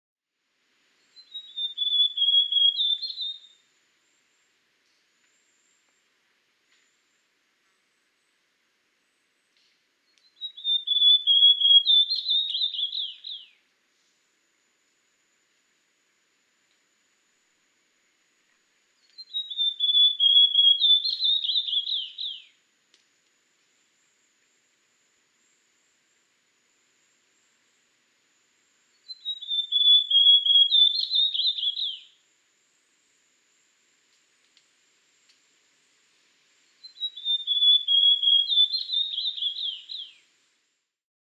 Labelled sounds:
Amazonian Grosbeak (Cyanoloxia rothschildii)
- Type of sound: song
- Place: Mozeskreek area, W Suriname, Suriname
- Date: 2014-03-12 10:00